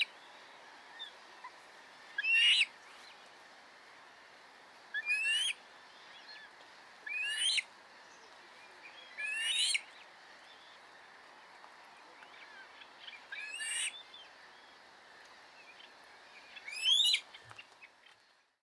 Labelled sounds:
Eurasian Coot (Fulica atra)
- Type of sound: begging call